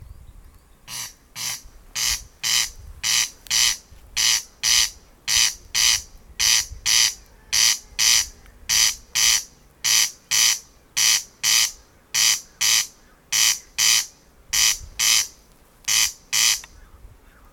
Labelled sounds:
Corn Crake (Crex crex)
- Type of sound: song
- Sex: male
- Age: adult
- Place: Arrondissement de Lisieux (near Petiville), Calvados, Normandy, France
- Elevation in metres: 0
- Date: 2020-05-27 22:08